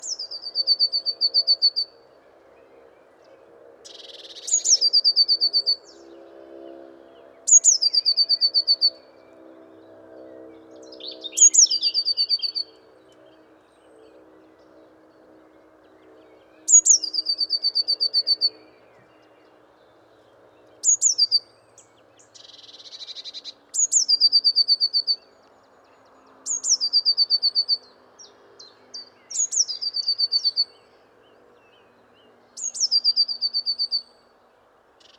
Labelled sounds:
Eurasian Blue Tit (Cyanistes caeruleus)
- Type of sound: song
- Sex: male
- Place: Great Britain (near Marshfield), Newport, Wales, United Kingdom
- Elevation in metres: 10
- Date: 2022-04-30 20:11
- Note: HPF to 2000hz -6db. Stereo parabala to Zoom f6